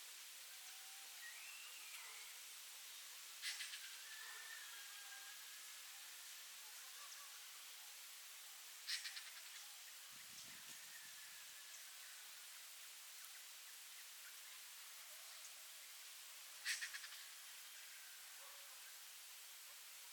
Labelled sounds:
Band-backed Wren (Campylorhynchus zonatus)
- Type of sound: call